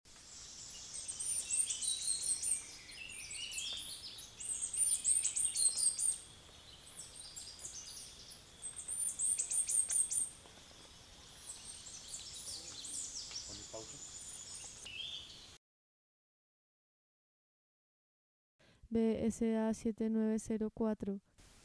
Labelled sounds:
Chestnut-capped Brushfinch (Arremon brunneinucha)